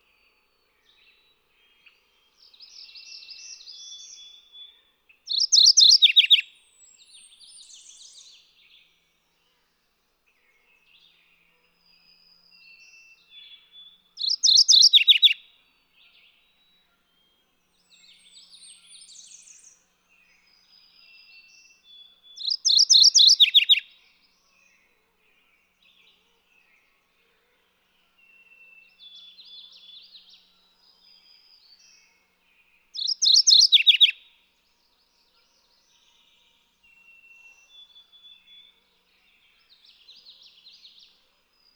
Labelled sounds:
Mourning Warbler (Geothlypis philadelphia)
- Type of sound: song